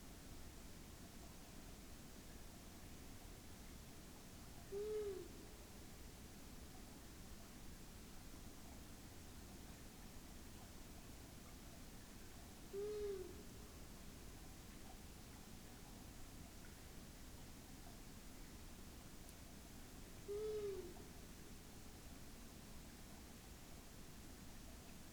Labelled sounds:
Long-eared Owl (Asio otus)